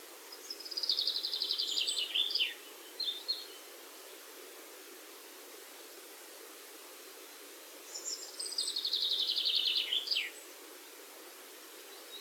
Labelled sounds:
Common Chaffinch (Fringilla coelebs)
- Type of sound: song